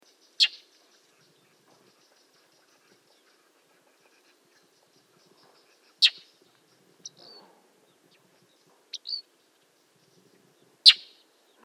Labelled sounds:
Northern Mockingbird (Mimus polyglottos)
- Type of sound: call
- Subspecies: polyglottos
- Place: Leslie Canyon National Wildlife Refuge, Cochise County, Arizona, United States
- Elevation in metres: 1400
- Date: 2020-10-06 07:58